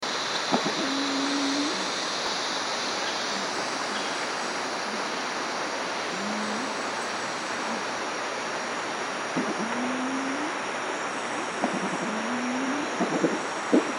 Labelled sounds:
Great Curassow (Crax rubra)
- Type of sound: call, females chasing each other
- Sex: female
- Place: Esquinas lodge, Piedras Blancas NP, Puntarenas, Costa Rica
- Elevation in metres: 260
- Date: 2016-12-11 14:22